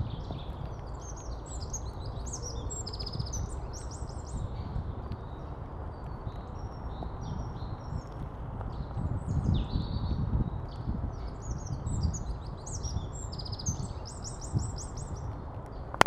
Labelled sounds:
European Robin (Erithacus rubecula)
- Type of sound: song
- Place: Davydiv, Pustomytivs'kyi district, L'vivs'ka oblast, Ukraine
- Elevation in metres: 340
- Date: 2021-04-12 13:30